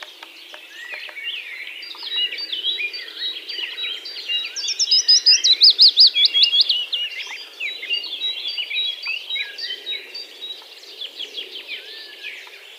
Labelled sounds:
Willow Warbler (Phylloscopus trochilus)
- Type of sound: song